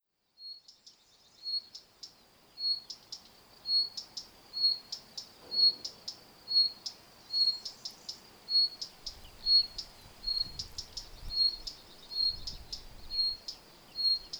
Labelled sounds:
Common Redstart (Phoenicurus phoenicurus)
- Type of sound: alarm call, "heet"
- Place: San Giacomo, TE, Italy
- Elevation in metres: 1100
- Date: 2020-06-26 13:30